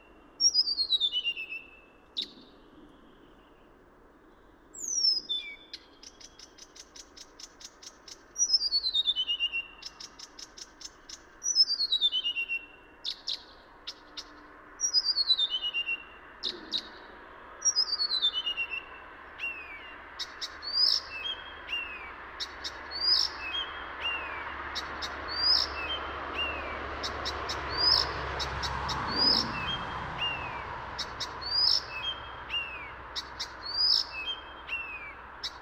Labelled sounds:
Blyth's Reed Warbler (Acrocephalus dumetorum)
- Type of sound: song